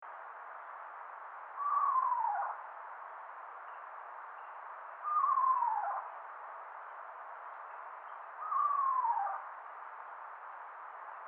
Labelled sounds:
Eastern Screech Owl (Megascops asio)
- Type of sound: call
- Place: Gulf Shores, Baldwin County, Alabama, United States
- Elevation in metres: 10
- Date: 2018-09-25 06:18